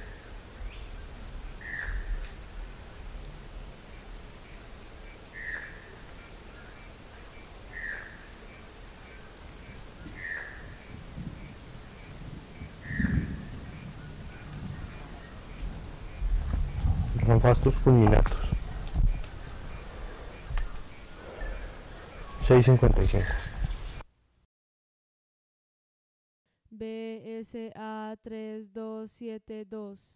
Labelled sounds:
Channel-billed Toucan (Ramphastos vitellinus)
- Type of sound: song